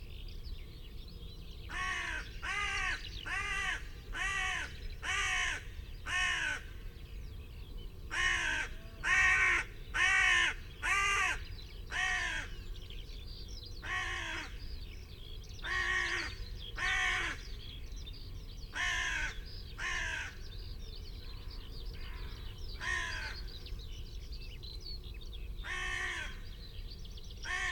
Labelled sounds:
Carrion Crow (Corvus corone)
- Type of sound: call, flight call
- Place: Ryedale District (near West Heslerton), North Yorkshire, England, United Kingdom
- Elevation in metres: 120
- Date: 2007-06-18